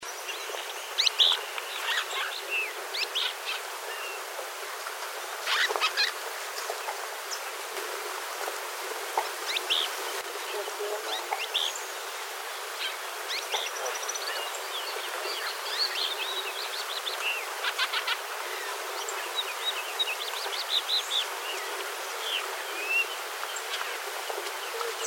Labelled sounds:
Pale-breasted Spinetail (Synallaxis albescens)
- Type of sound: song
- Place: Estancia El Cutal, Beni Dept, Bolivia
- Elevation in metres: 150
- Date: 2010-09-10 12:00
- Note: Response to playback from a bird in open grazed grassland with sparse morning glory bushes